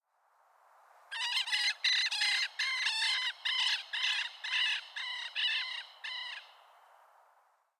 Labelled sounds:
Southern Lapwing (Vanellus chilensis)
- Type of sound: flight call
- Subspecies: chilensis
- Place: Camino Embalse El Yeso #2, Chile
- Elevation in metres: 1600
- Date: 2017-08-06 09:30